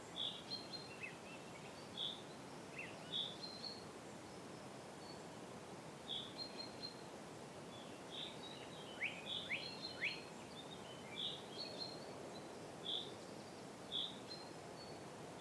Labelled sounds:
Common Chaffinch (Fringilla coelebs)
- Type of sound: call